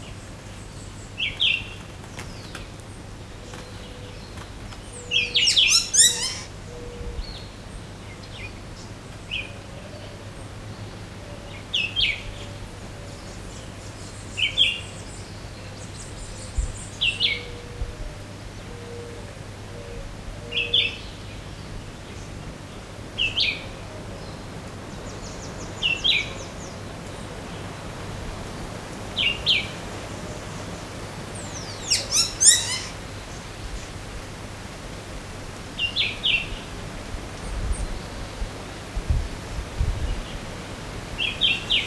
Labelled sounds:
Black-whiskered Vireo (Vireo altiloquus)
- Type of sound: song